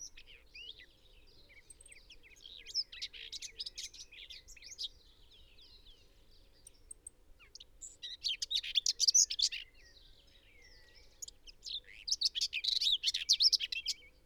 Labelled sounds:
Common Whitethroat (Curruca communis)
- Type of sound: song